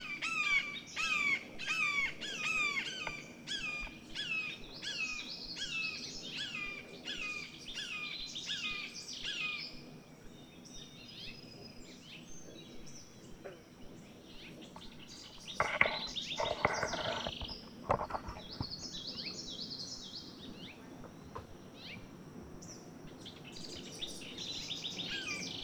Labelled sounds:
Red-shouldered Hawk (Buteo lineatus)
- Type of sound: begging call
- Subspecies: lineatus
- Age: juvenile
- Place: Franklin Township (near Landenberg), Chester County, Pennsylvania, United States
- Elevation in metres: 100
- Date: 2021-07-11 17:03
- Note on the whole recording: These are natural calls from a pair of juvenile Red-shouldered Hawks. The birds fledged the nest within a week of this recording, in a forest fragment near our property